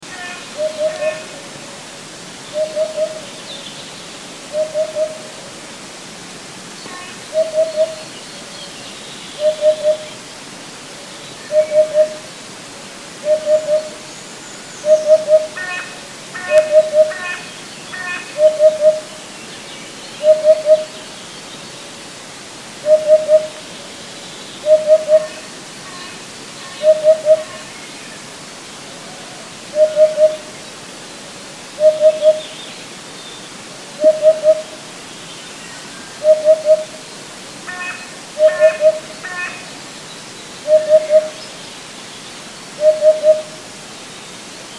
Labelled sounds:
Eurasian Hoopoe (Upupa epops)
- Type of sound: song
- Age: adult
- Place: Razëm, Rrethi i Malësisë së Madhe, Qarku i Shkodrës, Albania
- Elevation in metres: 1100
- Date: 2022-05-05 08:00
- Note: Audio normalized. A pair of Hoopoe's nest here in the village, in which there are European Beech trees, Black Pines and mirabelle plum fruit trees. The Hoopoe's spend a lot of time foraging insects from the open ground between the trees. The bird sings normally from the trees rather than the floor. At this time of year, the pair are courting